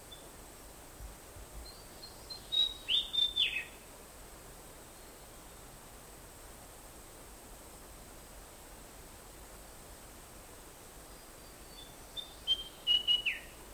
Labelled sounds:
Grey-bellied Tesia (Tesia cyaniventer)
- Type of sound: song